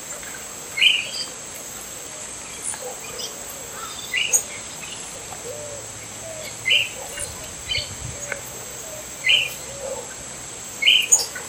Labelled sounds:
Short-crested Flycatcher (Myiarchus ferox)
- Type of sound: song
- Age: adult
- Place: Reserva do Setor Sítio de Recreio Caraíbas-Goiânia, Goiás, Brazil
- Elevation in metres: 750
- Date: 2022-03-30 17:24